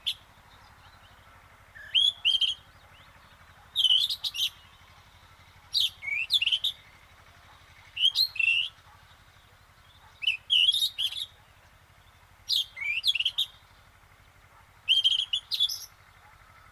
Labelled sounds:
Rufous-tailed Scrub Robin (Cercotrichas galactotes)